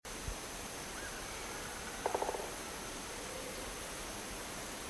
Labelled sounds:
Crimson-crested Woodpecker (Campephilus melanoleucos)
- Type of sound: Drumming
- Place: Pipeline Road, Colon, Panama
- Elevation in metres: 100
- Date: 2008-08-31 11:00
- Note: Bill knocks of a well-seen bird